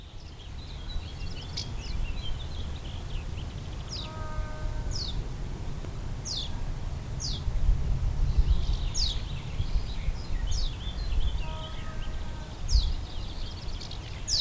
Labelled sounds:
Common House Martin (Delichon urbicum)
- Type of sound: alarm call, flight call
- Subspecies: urbicum
- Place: Combe d'en Haut, Lajoux, Jura, France
- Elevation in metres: 1000
- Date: 2013-07-02 09:15
- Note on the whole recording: Calling near nest site